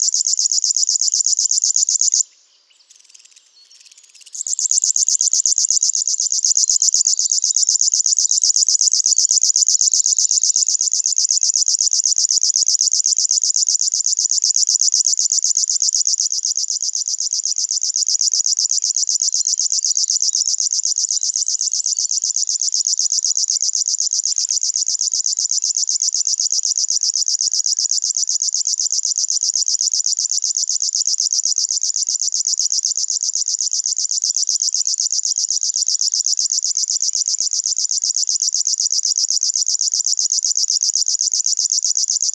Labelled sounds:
River Warbler (Locustella fluviatilis)
- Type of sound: song